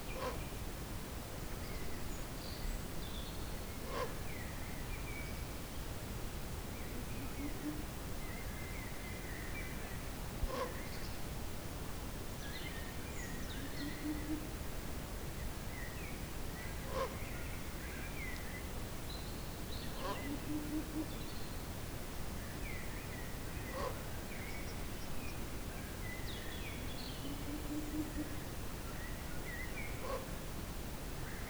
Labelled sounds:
Ural Owl (Strix uralensis)
- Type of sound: call, song
- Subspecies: macroura
- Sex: female, male
- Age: adult
- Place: Szokolya, Vác District, Pest County, Hungary
- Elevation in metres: 800
- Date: 2014-03-12 04:45
- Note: Not modified. Mature deciduous forest. Male hooting in the background